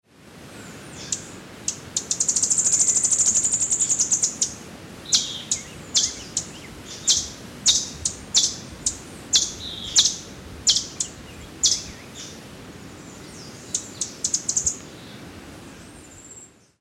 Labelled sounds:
Common Bush Tanager (Chlorospingus flavopectus)
- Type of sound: song
- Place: Jujuy: 4 km WNW monolith in PN Calilegua, Argentina
- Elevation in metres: 1500
- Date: 2000-02-04 09:39
- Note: Tape ref. A 370-276